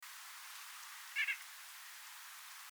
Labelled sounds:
White-breasted Nuthatch (Sitta carolinensis)
- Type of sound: call
- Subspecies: carolinensis
- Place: Boulder, Boulder County, Colorado, United States
- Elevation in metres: 1600
- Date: 2014-11-01 16:13
- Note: For quite some time (more than 10 years now, actually), the carolinensis subspecies of the White-breasted Nuthatch has been reported from the back end (the west end) of the Walden/Sawhill complex. I'm not aware that any recordings have been made of the bird or birds at the site, so here is my effort. This particular bird wasn't especially vocal, but its call notes were of the "yarnk" and "yarnk, yarnk" variety characteristic of carolinensis. Plumage and morphometric characters were consistent with carolinensis